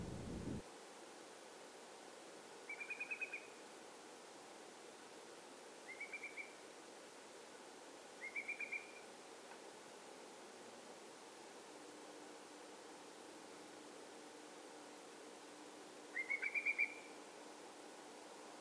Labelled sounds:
Eurasian Whimbrel (Numenius phaeopus)
- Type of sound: nocturnal flight call
- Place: Light Oaks, Stoke-on-Trent, England, United Kingdom
- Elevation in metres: 220
- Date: 2021-04-13 01:00
- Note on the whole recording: Noctural flight recording - seems appropriate for Whimbrel (Numenius phaeopus) but confirmation or other possibilities would be useful. thanks